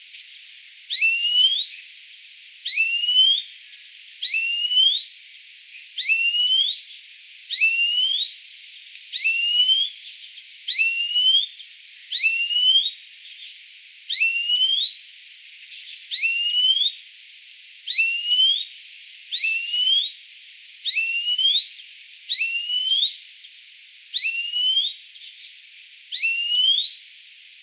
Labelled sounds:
European Greenfinch (Chloris chloris)
- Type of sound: alarm call, call
- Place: A Coruña (near Oleiros), A Coruña, Galicia, Spain
- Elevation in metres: 30
- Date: 2015-07-02 08:00
- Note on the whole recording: Alarm call ?